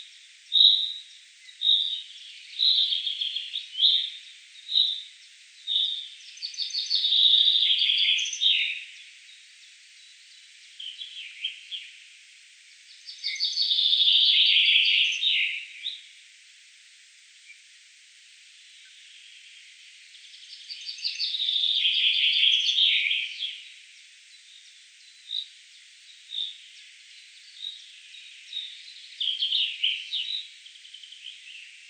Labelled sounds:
Common Chaffinch (Fringilla coelebs)